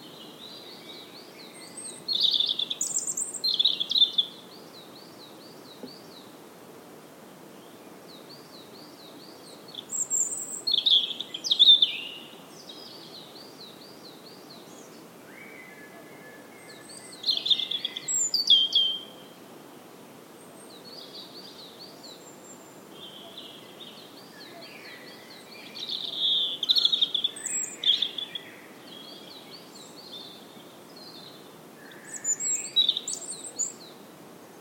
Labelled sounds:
European Robin (Erithacus rubecula)
- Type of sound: song